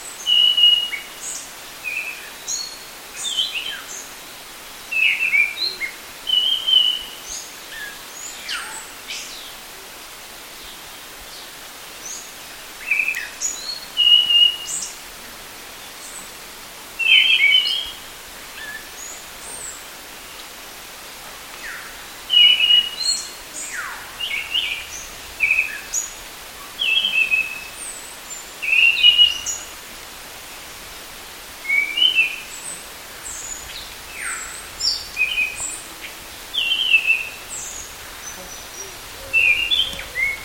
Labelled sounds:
Orange-sided Thrush (Geokichla peronii)
- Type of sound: song